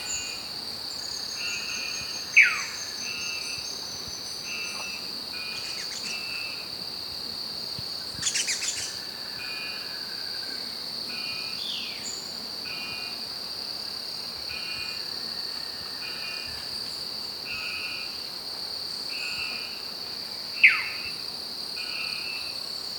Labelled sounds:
Yungas Manakin (Chiroxiphia boliviana)
- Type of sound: call
- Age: adult
- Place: Plataforma, San Martin, Peru
- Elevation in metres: 1600
- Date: 2013-06-26 09:00